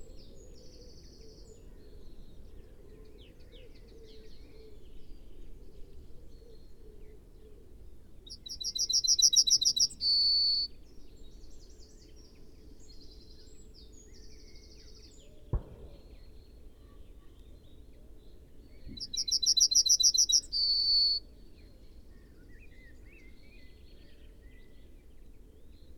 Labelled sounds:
Yellowhammer (Emberiza citrinella)
- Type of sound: song